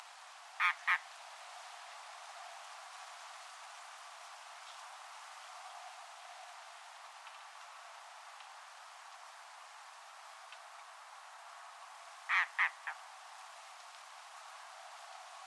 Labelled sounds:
Mangrove Cuckoo (Coccyzus minor)
- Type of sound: call
- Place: Layton, Monroe County, Florida, United States
- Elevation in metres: 0
- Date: 2019-02-10 09:00